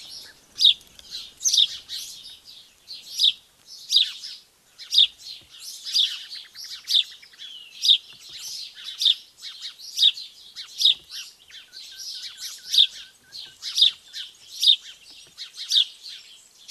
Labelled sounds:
House Sparrow (Passer domesticus)